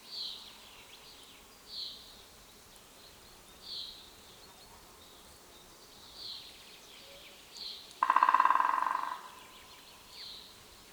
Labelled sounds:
Great Spotted Woodpecker (Dendrocopos major)
- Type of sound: drumming